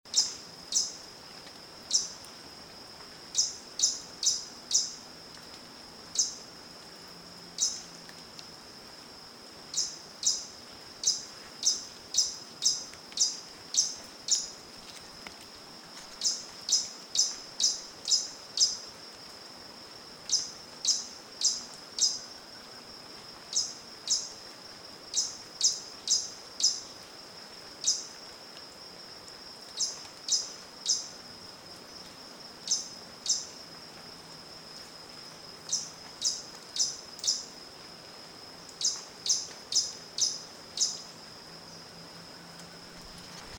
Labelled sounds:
Brown Violetear (Colibri delphinae)
- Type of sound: song
- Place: Pava Negra Nature Reserve - Florencia, Caquetá., Colombia
- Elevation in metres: 1400
- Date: 2020-11-08 15:30